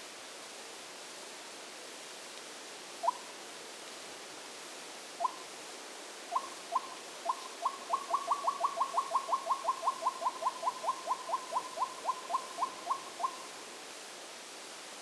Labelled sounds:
Moustached Turca (Pteroptochos megapodius)